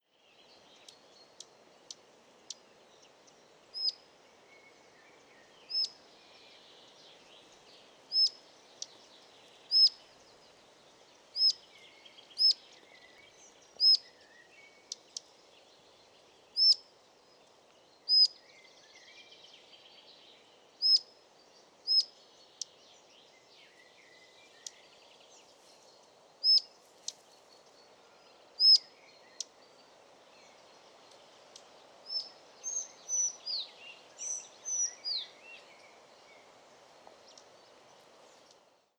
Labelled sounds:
Collared Flycatcher (Ficedula albicollis)
- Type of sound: call
- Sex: male
- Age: adult
- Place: Södra lundsjön, Ottenby, Sweden
- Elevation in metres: 0
- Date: 2020-05-17 09:00